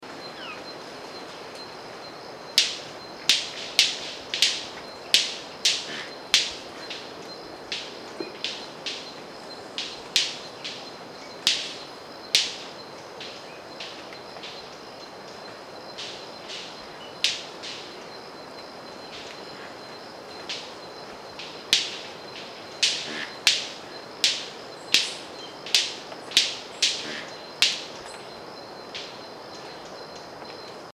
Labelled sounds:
White-collared Manakin (Manacus candei)
- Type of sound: call
- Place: Arenal Observatory Lodge, Fortuna, Costa Rica
- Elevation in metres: 750
- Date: 2019-07-16 07:00